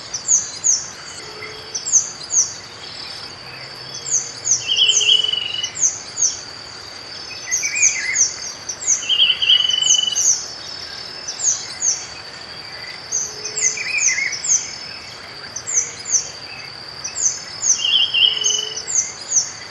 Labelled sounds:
Chestnut-vented Conebill (Conirostrum speciosum)
- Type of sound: song
- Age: adult
- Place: Setor Samambaia, mata seca, perto da UFG-Agronomia, Goiânia-Goiás, Brazil
- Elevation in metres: 750
- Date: 2020-03-05 6:25